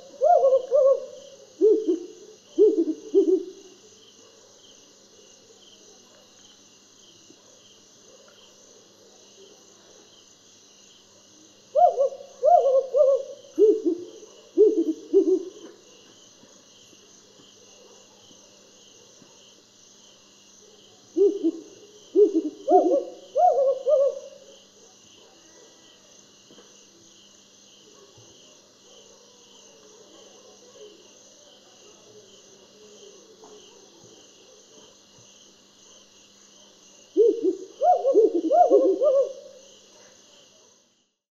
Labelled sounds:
African Wood Owl (Strix woodfordii)
- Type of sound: song